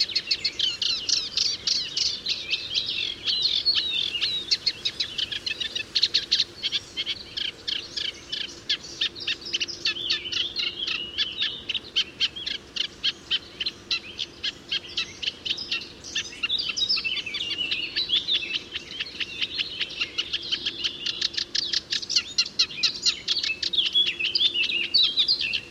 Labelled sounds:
Eurasian Reed Warbler (Acrocephalus scirpaceus)
- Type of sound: song